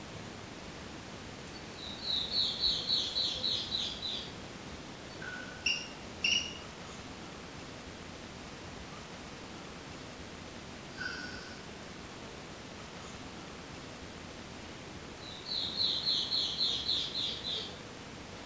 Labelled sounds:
Star-throated Antwren (Rhopias gularis)
- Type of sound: song
- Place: Vale da Revolta, Teresópolis, Rio de Janeiro, Brazil
- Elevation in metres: 1000
- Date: 2022-08-14 10:35